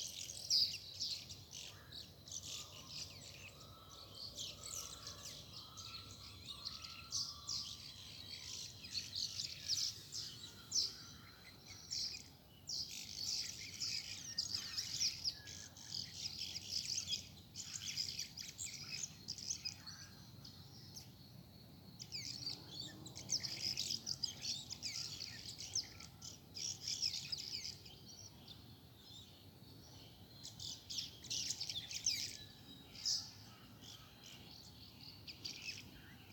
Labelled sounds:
Fairy Martin (Petrochelidon ariel)
- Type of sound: song